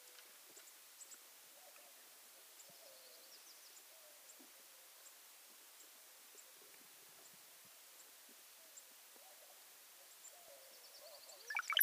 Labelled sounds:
Brown-headed Cowbird (Molothrus ater)
- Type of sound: song